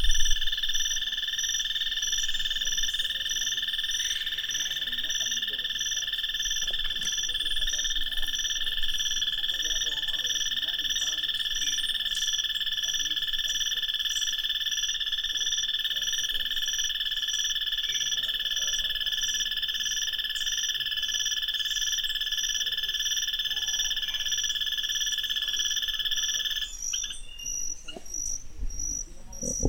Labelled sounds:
Santa Marta Tapaculo (Scytalopus sanctaemartae)